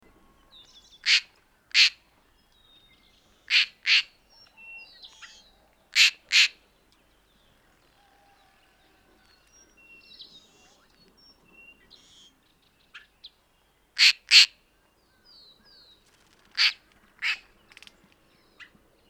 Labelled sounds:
Fasciated Wren (Campylorhynchus fasciatus)
- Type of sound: call
- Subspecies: fasciatus
- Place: Hacienda Limón, west of Balsas, Cajamarca, Peru
- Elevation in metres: 2100
- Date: 2012-10-29 07:20
- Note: natural vocalizations; calls from one of the pair in XC116074